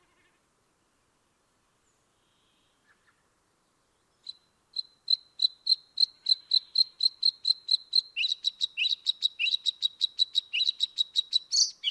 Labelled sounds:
Bluethroat (Luscinia svecica)
- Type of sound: song